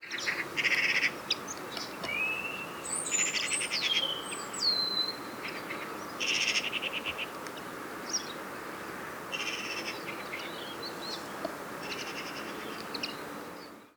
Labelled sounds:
Eurasian Magpie (Pica pica)
- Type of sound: call
- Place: Luz de Tavira, Tavira, Faro, Portugal
- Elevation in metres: 0
- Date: 2022-02-07 17:48
- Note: Recorder: Zoom H1n Windscreen: Zoom WSU-1 Editing: Audacity (High-pass filter 1000Hz/6dB, sound normalized to -3dB)